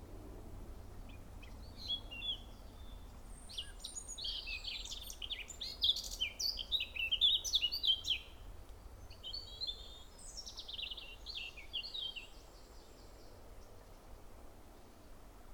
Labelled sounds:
Eurasian Blackcap (Sylvia atricapilla)
- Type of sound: song